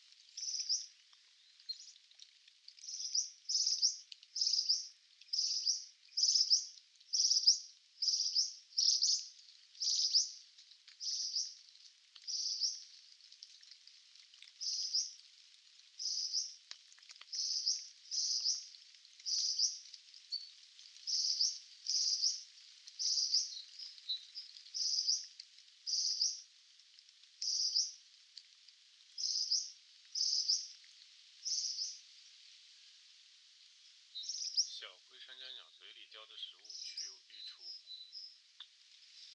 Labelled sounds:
Swinhoe's Minivet (Pericrocotus cantonensis)
- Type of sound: call